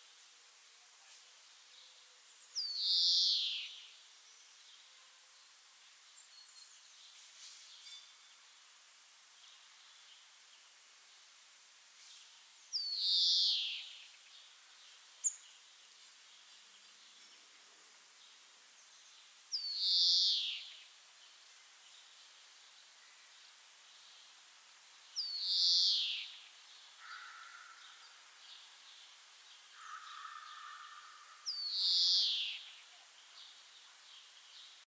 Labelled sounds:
European Greenfinch (Chloris chloris)
- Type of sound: song